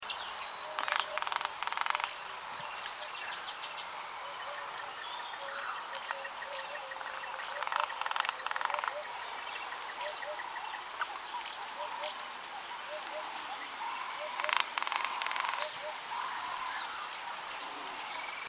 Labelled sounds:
Flappet Lark (Mirafra rufocinnamomea)
- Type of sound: song
- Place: Asante Africa Camp, Kilosa, Mikumi NP edge, Morogoro Region, Tanzania
- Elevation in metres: 550
- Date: 2017-10-11 09:48
- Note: Same bird as XC429752